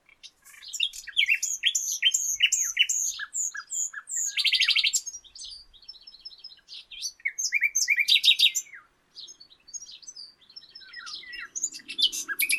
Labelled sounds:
Common Nightingale (Luscinia megarhynchos)
- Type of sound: song